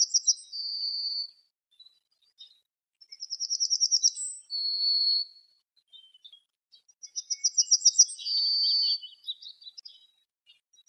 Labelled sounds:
Yellowhammer (Emberiza citrinella)
- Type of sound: song